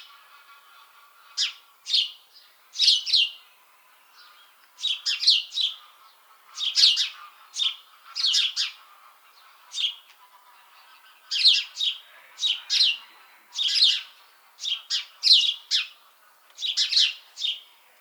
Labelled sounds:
House Sparrow (Passer domesticus)
- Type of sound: song